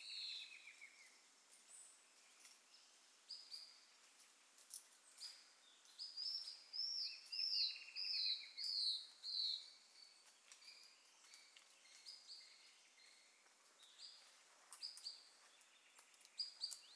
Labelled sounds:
Scaled Antbird (Drymophila squamata)
- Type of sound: song